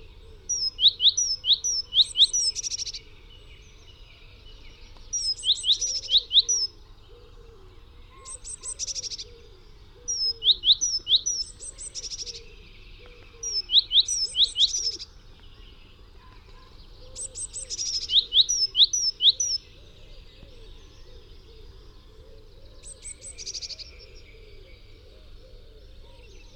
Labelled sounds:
Great Tit (Parus major)
- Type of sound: call